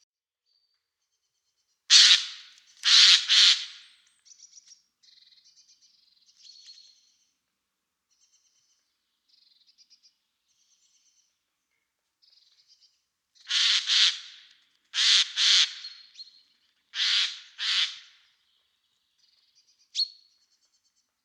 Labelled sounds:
Eurasian Jay (Garrulus glandarius)
- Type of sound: call
- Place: Hornö, Mörkö, Södermanland, Sweden
- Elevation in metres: 20
- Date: 2024-03-24 09:51
- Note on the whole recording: SNR: 73 dB(ISO/ITU) Recorded: Area and habitat: An opening in a coniferous forest, boggy with occasional deciduous trees and shrubs. Bird observations: A Eurasian Jay is heard calling 20-30 metres away. Weather conditions: Partly cloudy. Temperature: 6°C/42.8 °F. Light air. Sound classification and description: Cramp, S. and Perrins, C. M. (ed.) (1994) The Birds of the Western Palearctic, Volume 8: Crows to Finches. Oxford University Press, Oxford. Other discernable species: